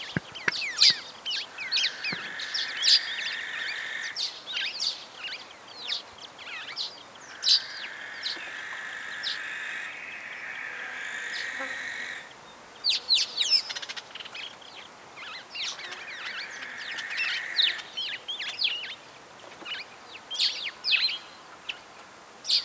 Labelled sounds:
Western Barn Owl (Tyto alba)
- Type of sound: call
- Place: Bothaville, Lejweleputswa, Free State, South Africa
- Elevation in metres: 1300
- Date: 2018-12-20 10:00
- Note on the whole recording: Barn Owl with no filter